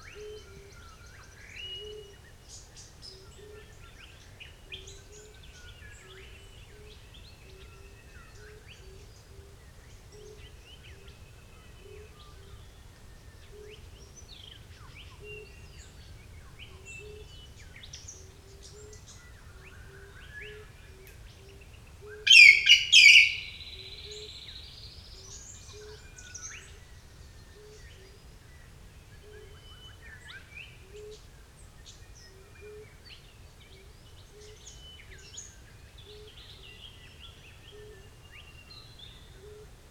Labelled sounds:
Grey Currawong (Strepera versicolor)
- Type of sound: call